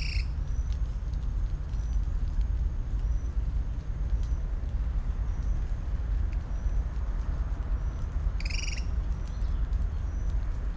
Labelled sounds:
Pale-eyed Pygmy Tyrant (Atalotriccus pilaris)
- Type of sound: song